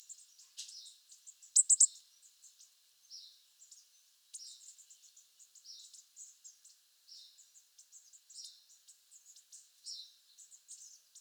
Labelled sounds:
American Bushtit (Psaltriparus minimus)
- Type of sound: call
- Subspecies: personatus
- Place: Mx, Distrito Federal, Lomas de Bezares, Calle Colina, Mexico
- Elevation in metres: 2400
- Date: 2019-06-09 11:00